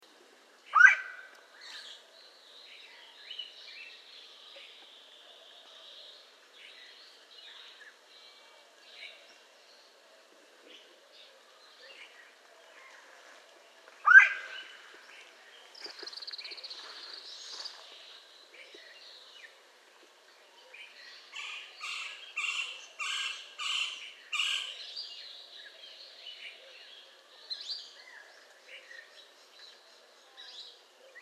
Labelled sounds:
Elegant Quail (Callipepla douglasii)
- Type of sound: call, excited song
- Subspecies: bensoni
- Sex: male
- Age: adult
- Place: Arroyo La Aduana, Álamos, Sonora, Mexico
- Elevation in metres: 500
- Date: 2019-07-23 10:49
- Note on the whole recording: 15 m up in a big fig tree, walking along large side limbs, mostly advertising calls, but two excited outburst songs after 2:15 and 6:35 (good, clean ones)